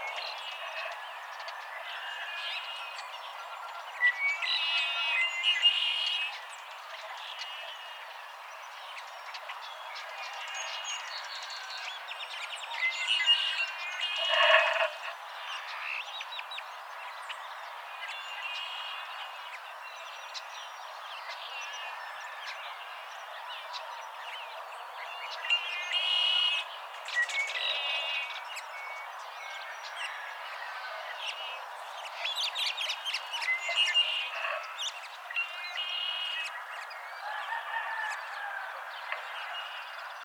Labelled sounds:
Red-winged Blackbird (Agelaius phoeniceus)
- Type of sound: song